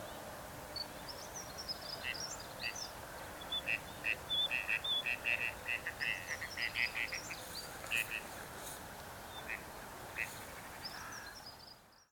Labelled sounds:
Gadwall (Mareca strepera)
- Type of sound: call
- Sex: female, male
- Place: Arrondissement de Fontenay-le-Comte (near Lairoux), Vendée, Pays de la Loire, France
- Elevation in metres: 0
- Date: 2022-02-25 10:30